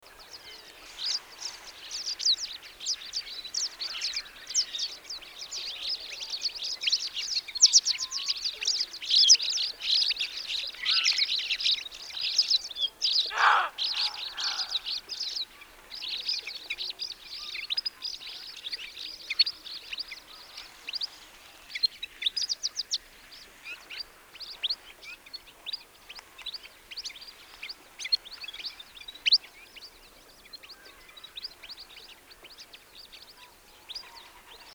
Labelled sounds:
Ankober Serin (Crithagra ankoberensis)
- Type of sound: call
- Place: Gemessa Gedel, Ethiopia
- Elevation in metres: 3200
- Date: 2014-12-21 06:30
- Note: calls from a flock of 20 or so birds moving along steep cliffs just below a grassy area at the top of the escarpment